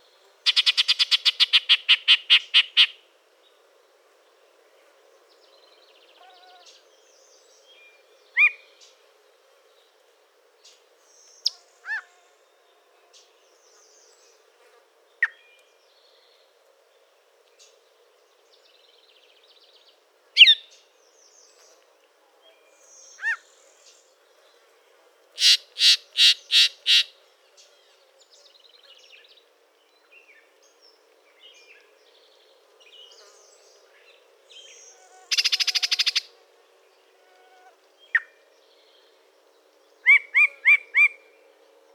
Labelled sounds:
Yellow-breasted Chat (Icteria virens)
- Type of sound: song
- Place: Young Prairie State Natural Area, Wisconsin, United States
- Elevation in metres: 270
- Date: 2010-05-29 09:00